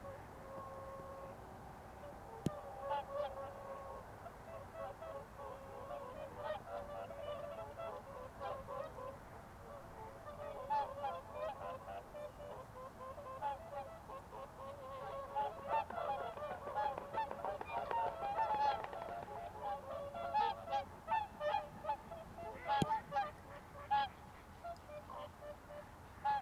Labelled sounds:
Whooper Swan (Cygnus cygnus)
- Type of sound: call, flight call
- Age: adult
- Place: Gmina Rydzyna (near Kłoda), leszczyński, Wielkopolskie, Poland
- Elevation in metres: 80
- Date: 2021-01-27 16:00